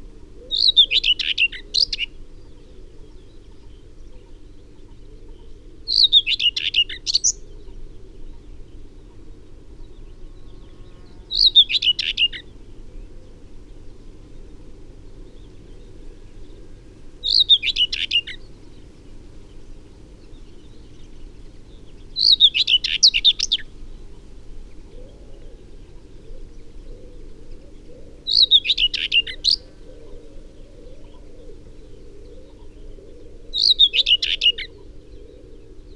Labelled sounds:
Common Whitethroat (Curruca communis)
- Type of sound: song